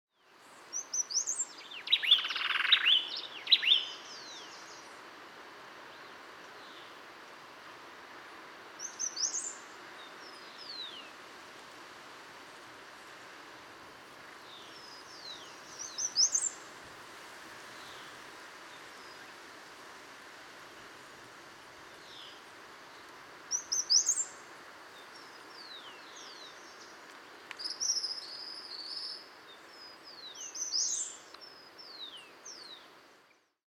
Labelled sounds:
Isthmian Wren (Cantorchilus elutus)
- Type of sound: song
- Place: Volcán lakes area, Panama
- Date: 2015-03-01 8:00